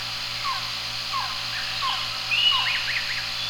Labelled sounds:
Mountain Trogon (Trogon mexicanus)
- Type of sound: song
- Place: Tamaulipas, Rancho del Cielo, Mexico
- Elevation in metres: 1280
- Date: 1983-06-08